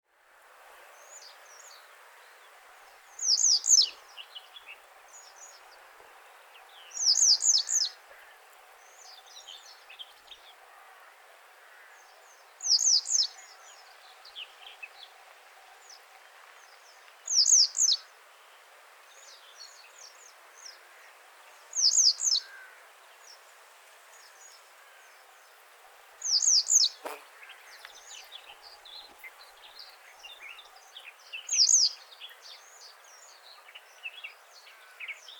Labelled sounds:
Western Yellow Wagtail (Motacilla flava)
- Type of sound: song
- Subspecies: flava
- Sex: male
- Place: Gmina Szreńsk (near Złotowo), mławski, mazowieckie, Poland
- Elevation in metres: 110
- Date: 2015-06-14 10:30
- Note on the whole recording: Same bird XC252755, XC252756